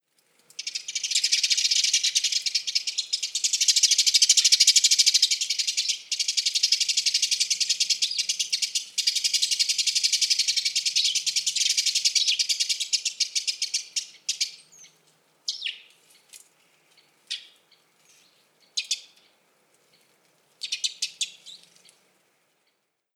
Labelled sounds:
Eurasian Tree Sparrow (Passer montanus)
- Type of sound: call
- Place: Umeå stad, Västerbottens län, Sweden
- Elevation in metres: 10
- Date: 2021-11-08 14:30